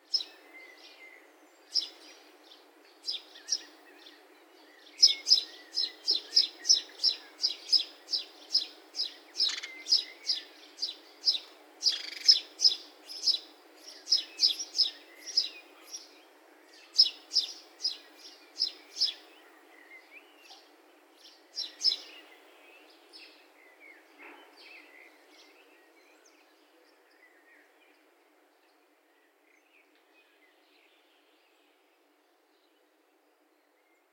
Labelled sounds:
House Sparrow (Passer domesticus)